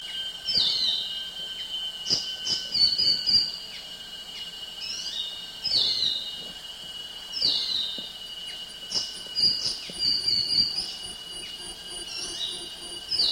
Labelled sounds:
Streaked Bulbul (Ixos malaccensis)
- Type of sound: song
- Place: Danum Valley, Sabah, Borneo, Malaysia